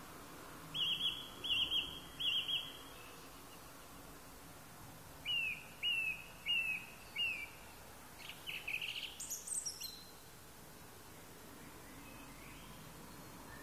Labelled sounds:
Song Thrush (Turdus philomelos)
- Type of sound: song